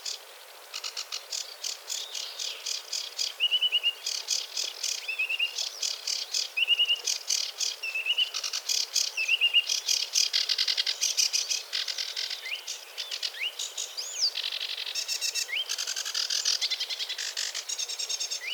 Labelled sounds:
Sedge Warbler (Acrocephalus schoenobaenus)
- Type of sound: song